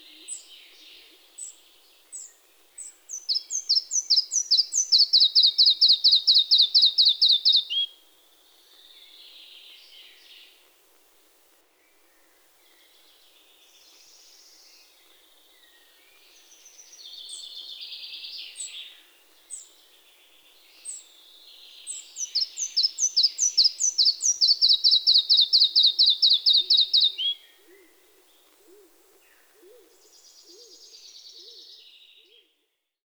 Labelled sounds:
Red-breasted Flycatcher (Ficedula parva)
- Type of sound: song